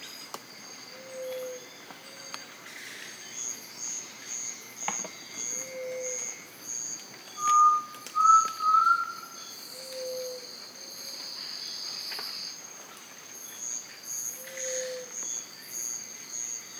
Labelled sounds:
Undulated Tinamou (Crypturellus undulatus)
- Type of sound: song